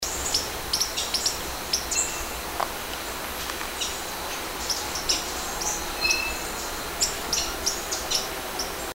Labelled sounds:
Green-throated Mountaingem (Lampornis viridipallens)
- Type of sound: call
- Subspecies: viridipallens
- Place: Finca Las Nubes, overlook 1, Guatemala
- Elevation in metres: 1600
- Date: 2013-03-07 08:30
- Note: A female was seen here but not sure if this was from the same bird. Coming from a thick vine tangle growing at the edge of a coffee plantation at the treeline